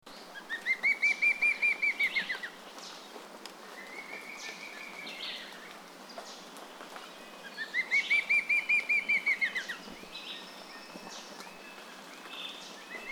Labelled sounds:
Spot-breasted Antvireo (Dysithamnus stictothorax)
- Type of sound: song
- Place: São Miguel Arcanjo, São Paulo, Brazil
- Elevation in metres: 800
- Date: 2016-10-06 07:00
- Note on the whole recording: FCF2015 - Fonoteca Casa da Floresta